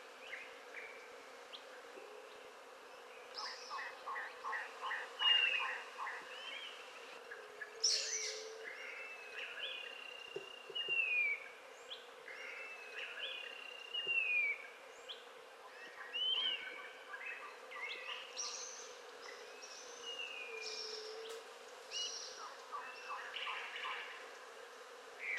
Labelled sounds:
Rufous-backed Thrush (Turdus rufopalliatus)